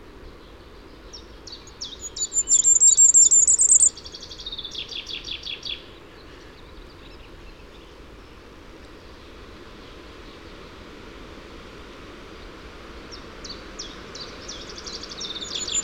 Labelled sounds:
Common Firecrest (Regulus ignicapilla)
- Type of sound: song